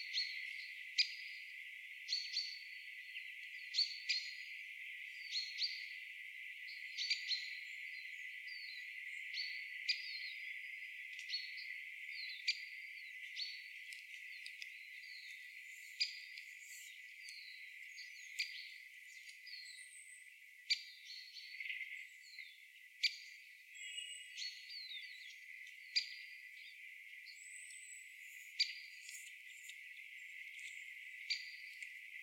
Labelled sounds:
Great Spotted Woodpecker (Dendrocopos major)
- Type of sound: alarm call